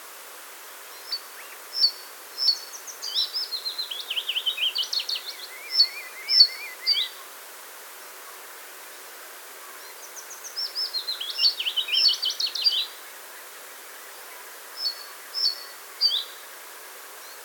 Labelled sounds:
Willow Warbler (Phylloscopus trochilus)
- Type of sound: song